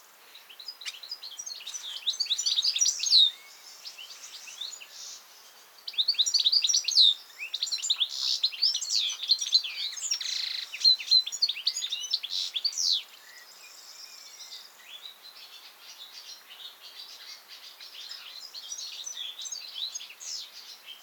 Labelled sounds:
European Goldfinch (Carduelis carduelis)
- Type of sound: song